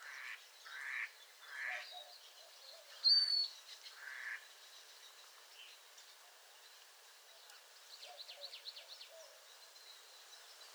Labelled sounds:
Northern Beardless Tyrannulet (Camptostoma imberbe)